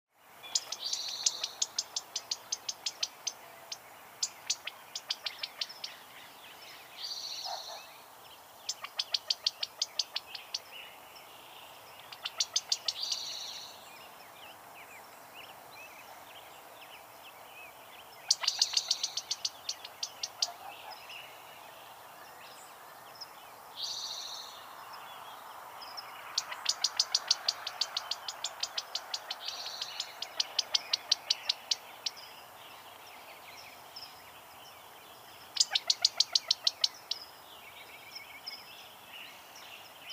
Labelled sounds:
California Quail (Callipepla californica)
- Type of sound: call
- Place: Tecolote Canyon, San Diego, San Diego County, California, United States
- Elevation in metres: 20
- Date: 2015-04-13 06:49